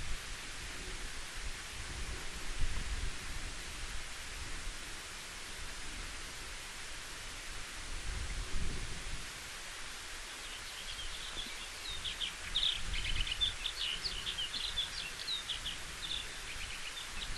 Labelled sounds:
Alpine Accentor (Prunella collaris)